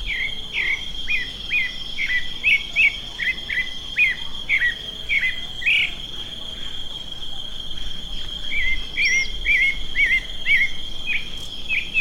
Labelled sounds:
Pale-breasted Thrush (Turdus leucomelas)
- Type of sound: song